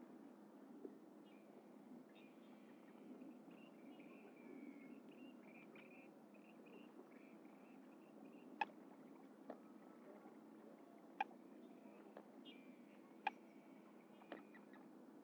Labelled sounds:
Western Grebe (Aechmophorus occidentalis)